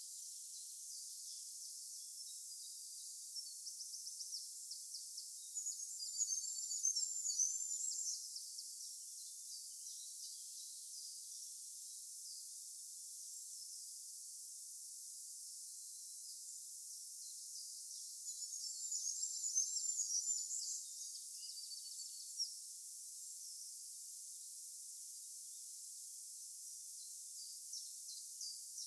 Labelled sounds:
Goldcrest (Regulus regulus)
- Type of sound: song